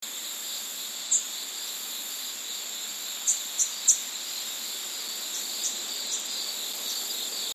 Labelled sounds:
Black-and-white Warbler (Mniotilta varia)
- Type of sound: flight call
- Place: Palmyra, NJ, United States
- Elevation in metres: 5
- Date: 2011-09-13
- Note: two birds foraging and calling in short flights